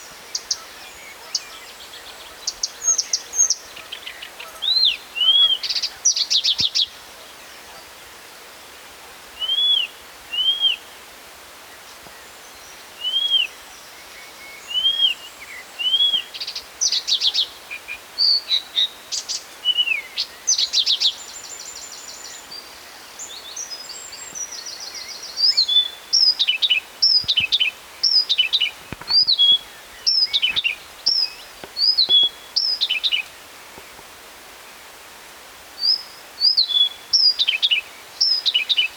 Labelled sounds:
Blyth's Reed Warbler (Acrocephalus dumetorum)
- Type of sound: song